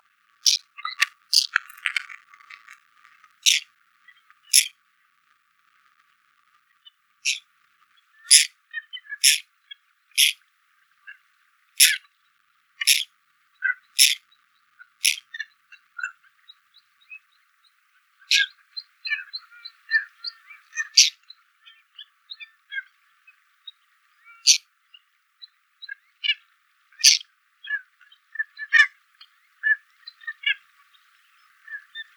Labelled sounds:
Whiskered Tern (Chlidonias hybrida)
- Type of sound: call
- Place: Klerksdorp, Southern DC, North West, South Africa
- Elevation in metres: 1400
- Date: 2018-12-17 16:00
- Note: In partly dry farm dam